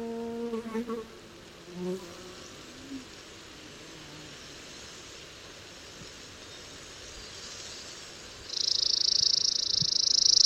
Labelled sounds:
Chipping Sparrow (Spizella passerina)
- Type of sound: song